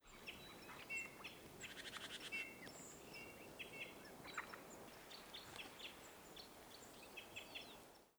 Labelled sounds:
Red Crossbill (Loxia curvirostra)
- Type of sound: alarm call, flight call
- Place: Kanaküla, Saarde Parish, Pärnu maakond, Estonia
- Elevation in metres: 40
- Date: 2020-03-24 08:00
- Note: N4